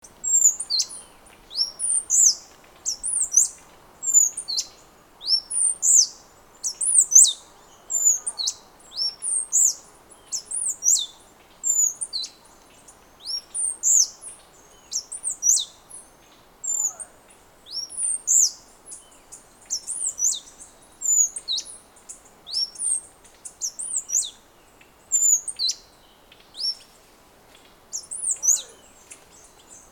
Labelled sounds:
Grey-browed Brushfinch (Arremon assimilis)
- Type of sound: call, song
- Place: Rio Blanco, Manizales, Caldas, Colombia
- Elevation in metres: 2500
- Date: 2010-01-27 07:30
- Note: altitude is approx